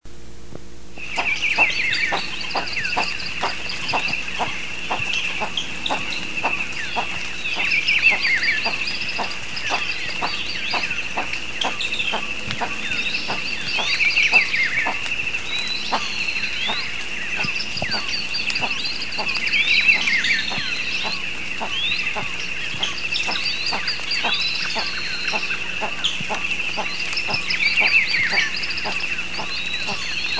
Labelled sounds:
Rusty-margined Guan (Penelope superciliaris)
- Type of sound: song
- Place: Araripe National Forest, Crato, Ceará State, Brazil
- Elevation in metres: 750
- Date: 2005-12-27 05:20
- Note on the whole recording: 90% of certainty. The specimen wasnt seen during the recording, but some minutes later I sow two individuals of Penelope superciliaris near to the place. The other possibility would be Penelope jacucaca; a very rare bird in the region